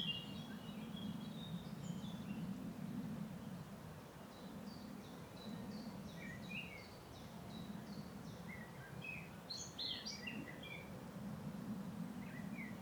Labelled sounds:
Eurasian Blackcap (Sylvia atricapilla)